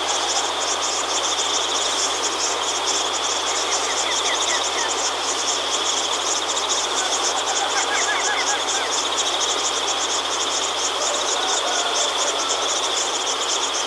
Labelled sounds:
Koepcke's Screech Owl (Megascops koepckeae)
- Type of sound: song